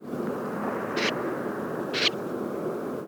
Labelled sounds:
Common Snipe (Gallinago gallinago)
- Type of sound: flight call
- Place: Pisa, Provincia di Pisa, Toscana, Italy
- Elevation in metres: 0
- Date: 2015-12-02 10:30